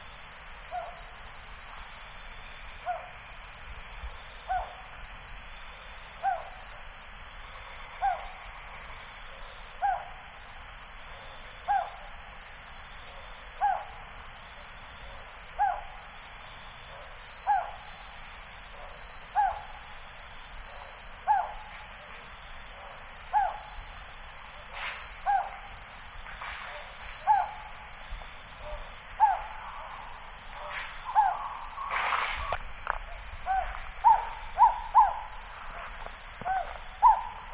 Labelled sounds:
Luzon Hawk-Owl (Ninox philippensis)